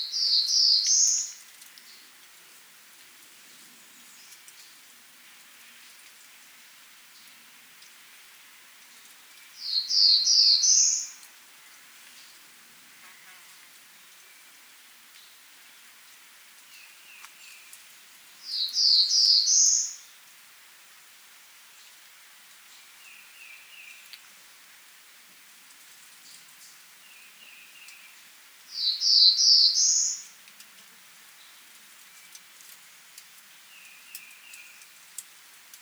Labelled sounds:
Black-throated Blue Warbler (Setophaga caerulescens)
- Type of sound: song